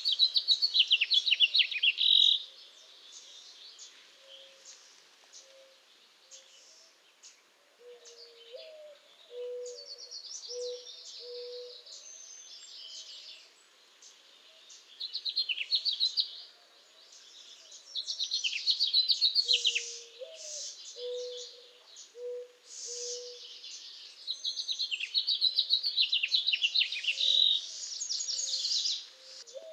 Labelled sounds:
House Finch (Haemorhous mexicanus)
- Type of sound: song